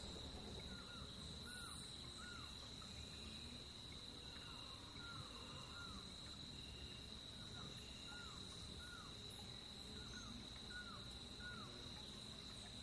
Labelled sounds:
Masked Trogon (Trogon personatus)
- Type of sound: song
- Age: adult
- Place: La Cumbre, Valle del Cauca, Colombia
- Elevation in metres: 2000
- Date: 2023-06-07 06:35